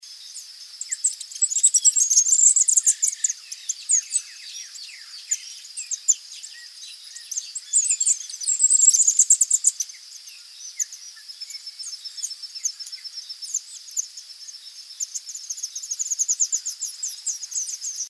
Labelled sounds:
Gilt-edged Tanager (Tangara cyanoventris)
- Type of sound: song
- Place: Boa Nova wet forest, Bahia, Brazil
- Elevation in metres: 800
- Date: 2011-08-05